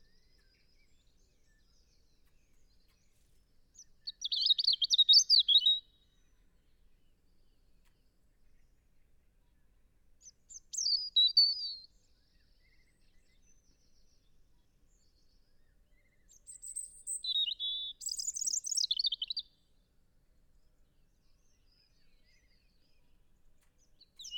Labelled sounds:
European Robin (Erithacus rubecula)
- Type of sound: song